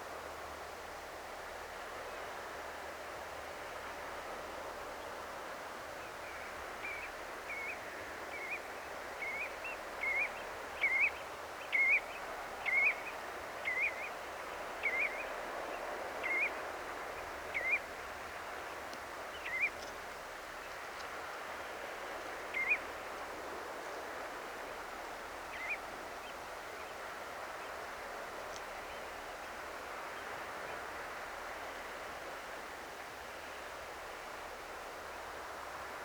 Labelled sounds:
Common Ringed Plover (Charadrius hiaticula)
- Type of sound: nocturnal flight call